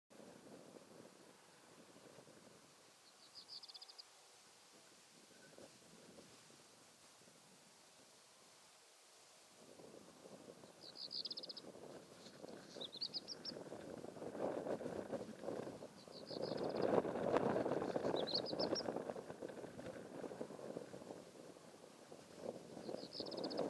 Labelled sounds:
Black Redstart (Phoenicurus ochruros)
- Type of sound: song
- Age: adult
- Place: La Porte-du-Der, Haute-Marne, Grand Est, France
- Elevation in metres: 140
- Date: 2021-04-23 16:33
- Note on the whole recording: Filtre passe-haut. Champs de culture et village juste à côté. Individu posé sur un tas de bois, couleur gris brunâtre. Femelle ou mâle 1er été. Temps ensoleillé et très venteux